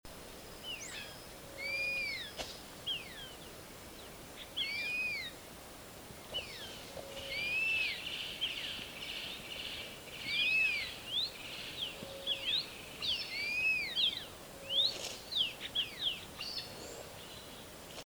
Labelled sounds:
Chestnut-capped Puffbird (Bucco macrodactylus)
- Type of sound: song
- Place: Caño Lagunilla - Morelia, Caquetá, Colombia
- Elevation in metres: 240
- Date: 2022-01-12 08:30